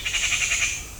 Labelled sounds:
Rufous Treepie (Dendrocitta vagabunda)
- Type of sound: call
- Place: Nilambur, Malappuram, Kerala, India
- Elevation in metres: 30
- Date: 2018-04-21 11:30